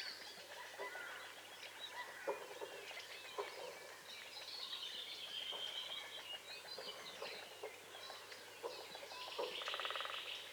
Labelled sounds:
California Quail (Callipepla californica)